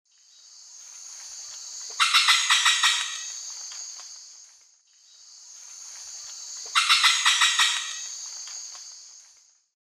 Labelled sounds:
Crested Oropendola (Psarocolius decumanus)
- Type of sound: call
- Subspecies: decumanus
- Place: Sucumbíos: 'Sacha Lodge', n bank Río Napo, Ecuador
- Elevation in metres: 220